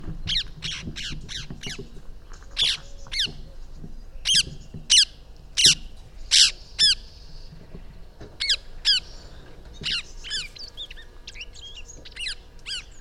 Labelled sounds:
Rose-ringed Parakeet (Psittacula krameri)
- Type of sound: flight call
- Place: En Hod East (near Ein Hod), Hadera, Haifa District, Israel
- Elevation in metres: 140
- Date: 2019-03-23 08:30
- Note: wildtronics mono amplyfied TAscam DR05